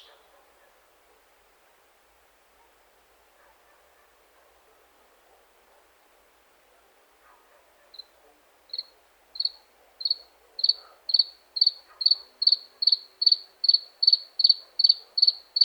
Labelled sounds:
Bluethroat (Luscinia svecica)
- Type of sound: song